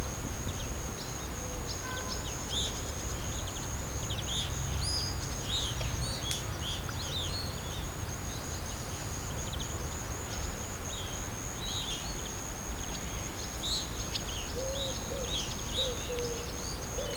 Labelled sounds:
Common Swift (Apus apus)
- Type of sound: flight call
- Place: Mata Nacional das Dunas de Vila Real de Santo António (near Vila Real de Santo António), Vila Real de Santo António, Faro, Portugal
- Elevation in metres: 0
- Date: 2019-06-28 11:20